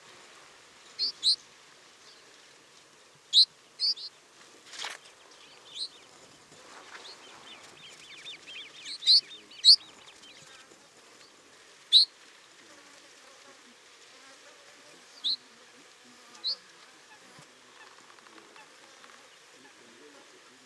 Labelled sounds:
Common Reed Bunting (Emberiza schoeniclus)
- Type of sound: call
- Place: Zereg, Khovd, Mongolia
- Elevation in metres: 1100
- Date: 2022-09-04 08:30